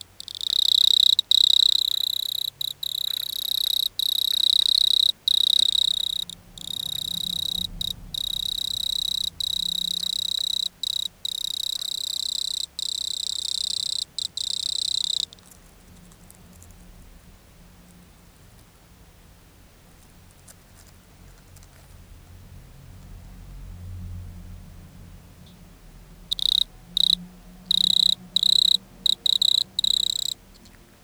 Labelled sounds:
Wood Cricket (Nemobius sylvestris)
- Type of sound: courtship song